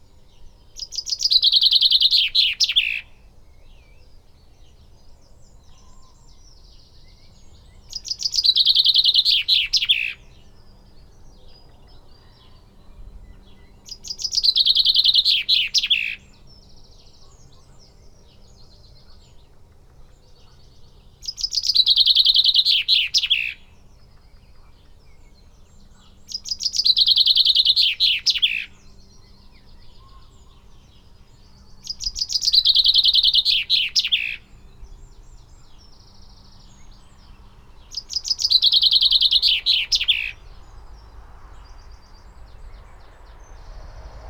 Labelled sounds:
Common Chaffinch (Fringilla coelebs)
- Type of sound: song